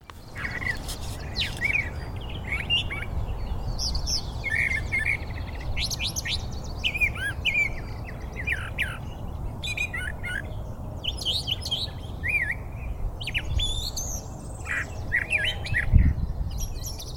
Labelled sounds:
Brown Thrasher (Toxostoma rufum)
- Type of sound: song
- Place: Hyland Lake Park Reserve - Recreation Area (near Bloomington), Hennepin County, Minnesota, United States
- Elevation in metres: 260
- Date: 2020-06-23 08:00